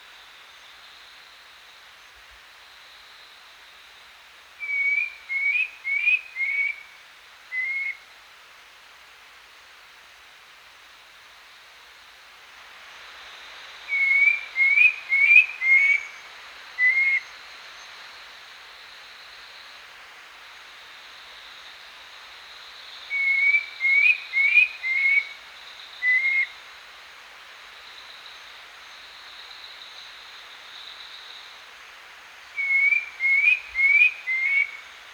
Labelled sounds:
Flutist Wren (Microcerculus ustulatus)
- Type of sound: song